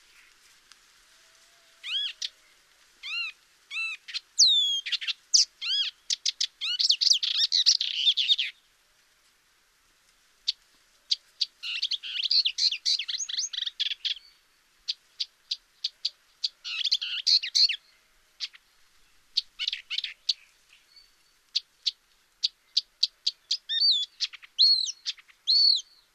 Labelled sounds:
Paddyfield Warbler (Acrocephalus agricola)
- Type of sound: song